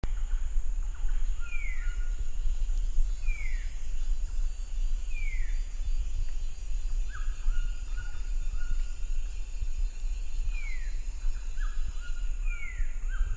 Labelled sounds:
Slaty-capped Shrike-Vireo (Vireolanius leucotis)
- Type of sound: song
- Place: Itaituba, Para, Brazil
- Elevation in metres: 180
- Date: 2011-12-03 10:00